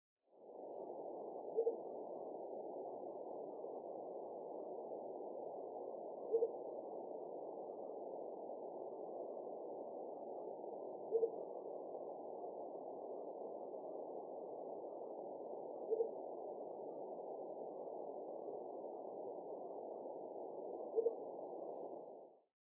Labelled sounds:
Andean Motmot (Momotus aequatorialis)
- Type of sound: song
- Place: Colombia/Tolima/Santa Isabel/Guaimaral/Parche de bosque, Colombia
- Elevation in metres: 2100
- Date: 2007-05-10 10:25